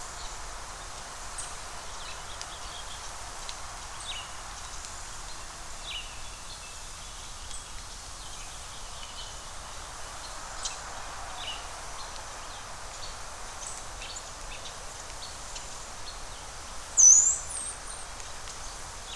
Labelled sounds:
Spot-crowned Woodcreeper (Lepidocolaptes affinis)
- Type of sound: song
- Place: Ocosingo road, Chiapas, Mexico
- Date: 2003-04-13 07:00
- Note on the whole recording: ID certainty 100%. (Archiv. tape 166 side A track 47 seq. A)